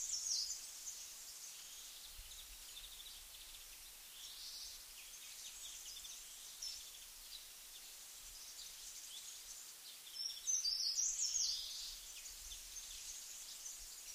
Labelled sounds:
Short-toed Treecreeper (Certhia brachydactyla)